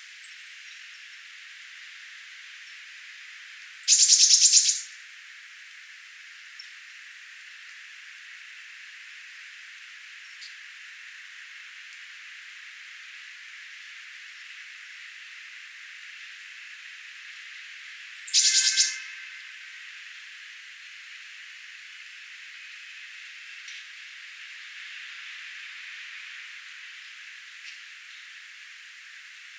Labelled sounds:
Eurasian Blue Tit (Cyanistes caeruleus)
- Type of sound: call